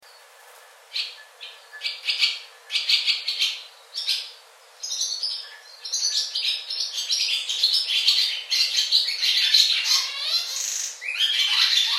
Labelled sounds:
Barn Swallow (Hirundo rustica)
- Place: Myddfai, Carmarthenshire, Wales, United Kingdom
- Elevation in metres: 80
- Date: 2022-07-05 10:00